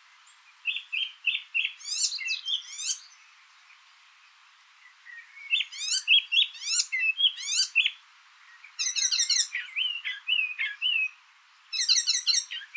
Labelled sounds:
Icterine Warbler (Hippolais icterina)
- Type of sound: song